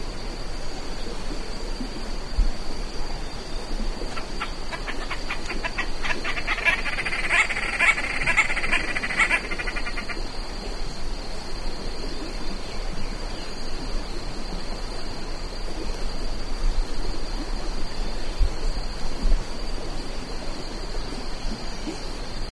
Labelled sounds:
Henna-capped Foliage-gleaner (Clibanornis rectirostris)